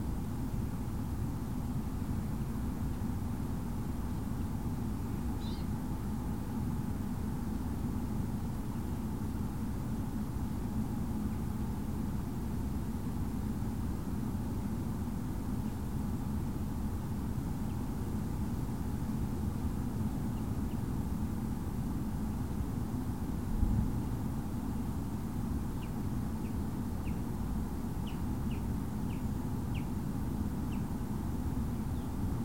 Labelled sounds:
Brambling (Fringilla montifringilla)
- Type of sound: call
- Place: Amersfoort, Graaf Janlaan, Utrecht, Netherlands
- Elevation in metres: 10
- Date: 2018-10-29 07:00
- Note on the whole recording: night recording. fouraging sunflower seeds